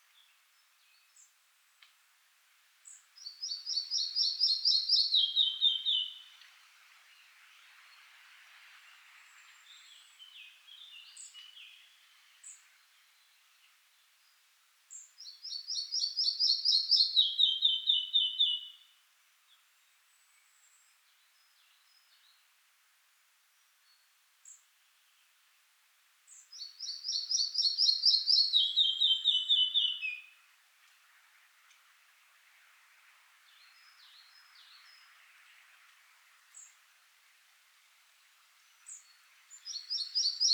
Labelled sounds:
Red-breasted Flycatcher (Ficedula parva)
- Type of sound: song